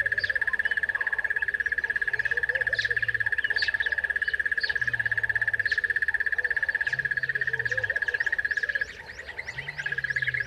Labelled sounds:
Crested Barbet (Trachyphonus vaillantii)
- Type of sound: song